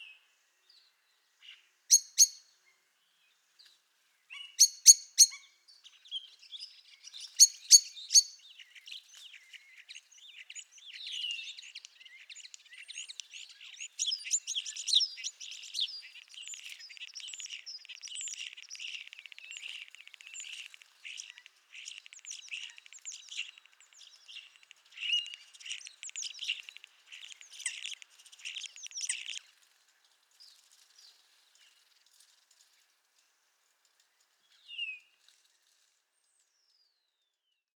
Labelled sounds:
Common Starling (Sturnus vulgaris)
- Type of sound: song